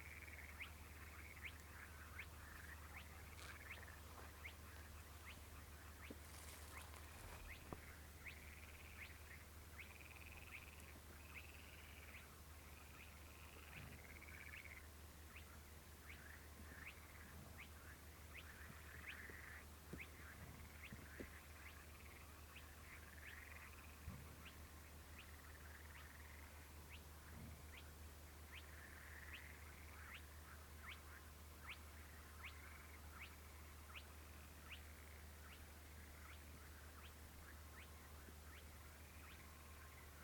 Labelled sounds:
Spotted Crake (Porzana porzana)
- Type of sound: song